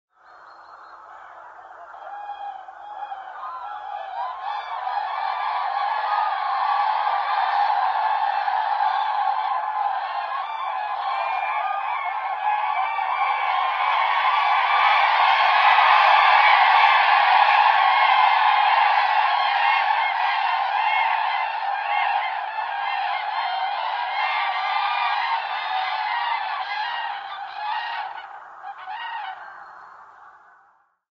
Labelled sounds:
Common Crane (Grus grus)
- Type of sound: call
- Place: Lake Gülpe, Brandenburg, Germany
- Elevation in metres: 24
- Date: 2008-09-18 06:30
- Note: Early morning at sleeping site: about 5000 cranes 'mobbing' a passing White-tailed Eagle